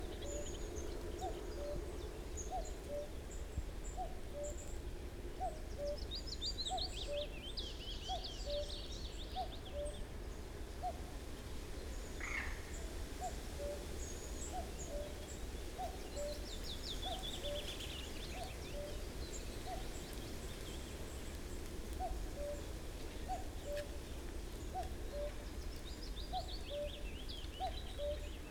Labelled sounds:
Common Cuckoo (Cuculus canorus)
- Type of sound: song
- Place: Mendip District, (near Westhay), Somerset, England, United Kingdom
- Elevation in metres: 10
- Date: 2010-04-26 10:25